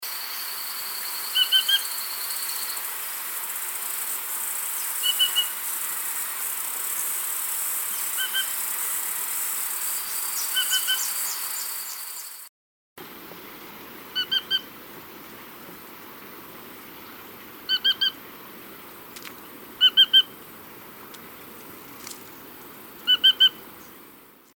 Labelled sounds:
Mouse-colored Tapaculo (Scytalopus speluncae)
- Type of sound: call
- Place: Serra do Mar National Park - Santa Virginia - Sao Paulo State, Brazil
- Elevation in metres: 900
- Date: 2002-03-12 10:44
- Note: Rio Ipiranga trail. Open area in montane forest with bushes and low trees. Natural and after playback. This is Call F in our DVD-ROM 'Birds of Brazil'